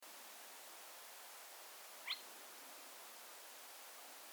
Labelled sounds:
Spotted Crake (Porzana porzana)
- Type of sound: nocturnal flight call
- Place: Otegem, Belgium
- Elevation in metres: 30
- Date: 2023-06-13 00:58